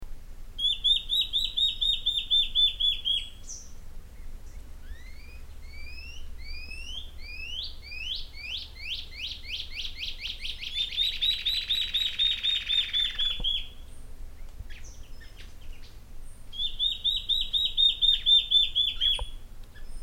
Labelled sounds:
Black-faced Antbird (Myrmoborus myotherinus)
- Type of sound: song
- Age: adult
- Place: Fazenda Fartura, Santana do Araguaia, Pará, Brazil
- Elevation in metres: 190
- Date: 2022-05-23 07:12